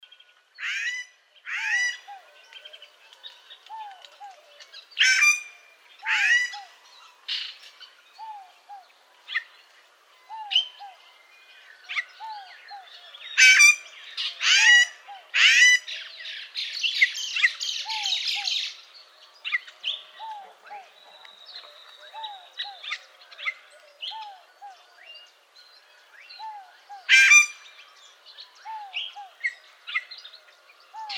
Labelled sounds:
Mexican Cacique (Cassiculus melanicterus)
- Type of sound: call
- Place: nr Puerto Arista, Chiapas, Mexico
- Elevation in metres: 10
- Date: 2015-03-30 08:47